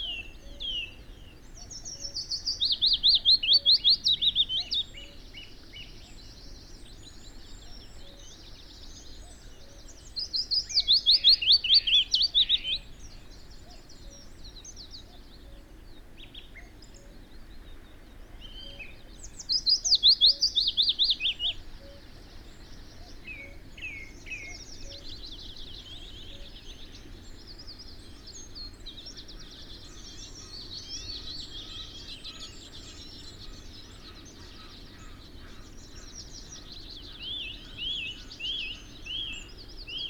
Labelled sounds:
Willow Warbler (Phylloscopus trochilus)
- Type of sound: song